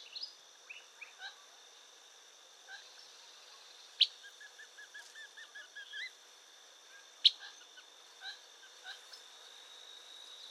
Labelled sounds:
Western Kingbird (Tyrannus verticalis)
- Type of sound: call